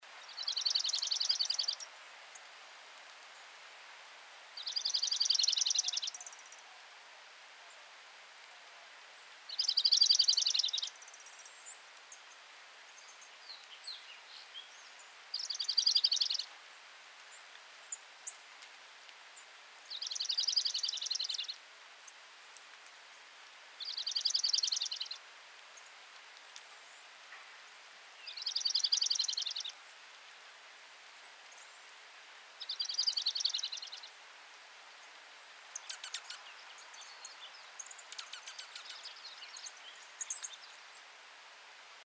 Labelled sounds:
Dark-eyed Junco (Junco hyemalis)
- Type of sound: song, twitter
- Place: Portal, Arizona, United States
- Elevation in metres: 1400
- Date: 2010-02-28 17:08